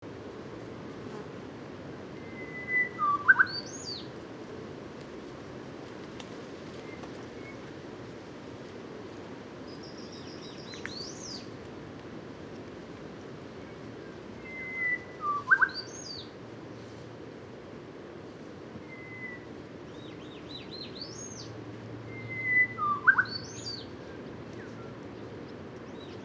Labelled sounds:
Grey Shrikethrush (Colluricincla harmonica)
- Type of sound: song
- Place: Noosa Heads, Queensland, Australia
- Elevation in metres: 80
- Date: 2011-10-25 12:30